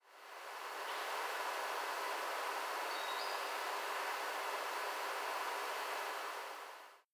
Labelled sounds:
Green Sandpiper (Tringa ochropus)
- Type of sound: nocturnal flight call
- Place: Stockholm, Stockholm Municipality, Stockholms län, Sweden
- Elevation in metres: 40
- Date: 2020-08-17 02:30